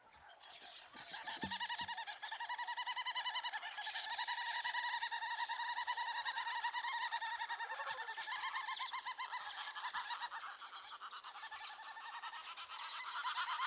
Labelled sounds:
Green Wood Hoopoe (Phoeniculus purpureus)
- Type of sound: call
- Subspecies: guineensis
- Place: Simal, Fatick, Senegal
- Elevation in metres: 10
- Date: 2017-01-03 07:30
- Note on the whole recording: 3-4 birds calling excitedly. Possibly also Red-billed Quelea calls in background